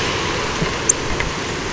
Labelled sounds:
Little Bunting (Emberiza pusilla)
- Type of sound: flight call
- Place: Nabben, Falsterbo, Sweden
- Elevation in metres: 0
- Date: 2021-10-27 08:21